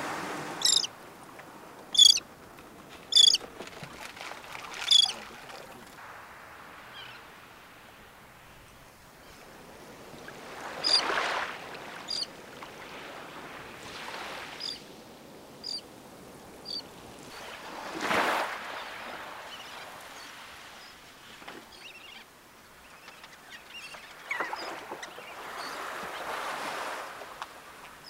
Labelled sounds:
Lesser Crested Tern (Thalasseus bengalensis)